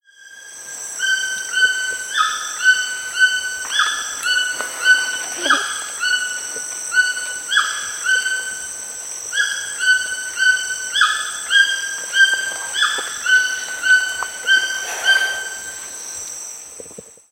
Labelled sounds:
White-throated Toucan (Ramphastos tucanus)
- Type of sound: song
- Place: Montsinéry, sentier du bagne des Annamites, French Guiana
- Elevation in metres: 20
- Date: 2019-08-09 10:30